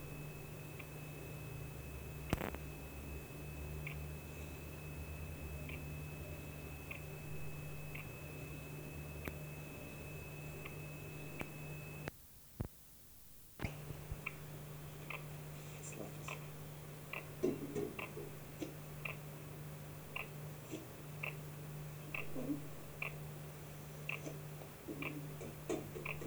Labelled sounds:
Poecilimon inflatus